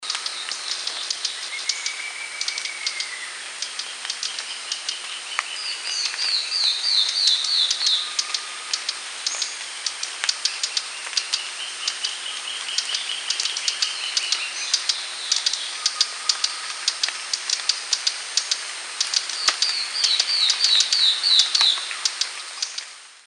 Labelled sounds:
Green Kingfisher (Chloroceryle americana)
- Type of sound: call
- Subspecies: mathewsii
- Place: Reserva Biológica A. Ruschi, ES, Brazil
- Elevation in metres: 750
- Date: 1997-11-09 06:40